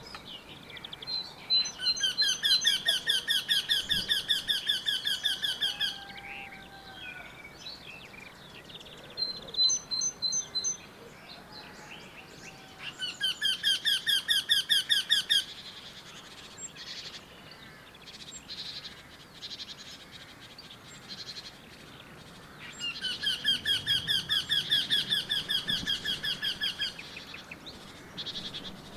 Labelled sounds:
Eurasian Wryneck (Jynx torquilla)
- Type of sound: song
- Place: Elbe-Elster (near Mühlberg), Brandenburg, Germany
- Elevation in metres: 90
- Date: 2022-04-15 11:34